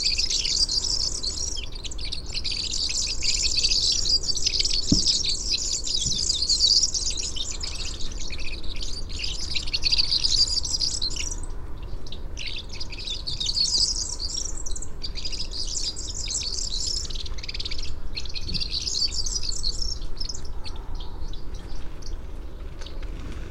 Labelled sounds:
Corn Bunting (Emberiza calandra)